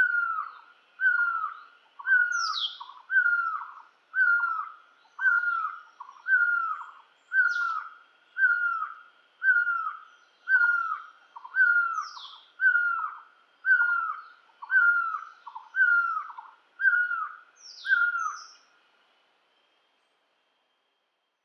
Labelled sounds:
Great Barbet (Psilopogon virens)
- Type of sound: song